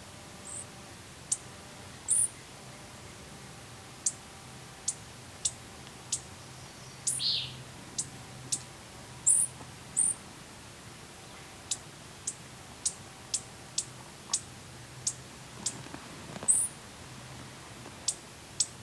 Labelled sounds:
Santa Marta Brushfinch (Atlapetes melanocephalus)
- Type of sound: call